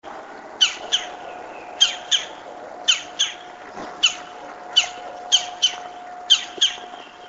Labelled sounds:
Red-bellied Woodpecker (Melanerpes carolinus)
- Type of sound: call
- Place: Knoxville, Tennessee, United States
- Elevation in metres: 100
- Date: 2008-05-21
- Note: You can tell this is one of my first recordings by the quality